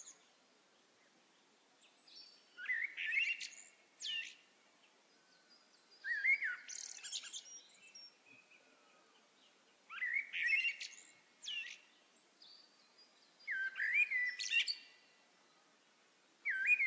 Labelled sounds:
Common Blackbird (Turdus merula)
- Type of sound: song